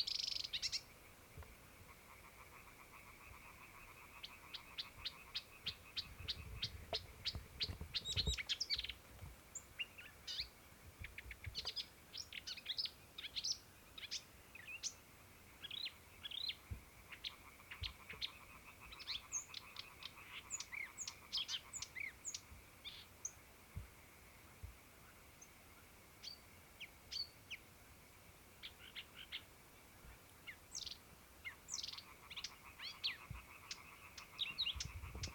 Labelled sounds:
Marsh Warbler (Acrocephalus palustris)
- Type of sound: song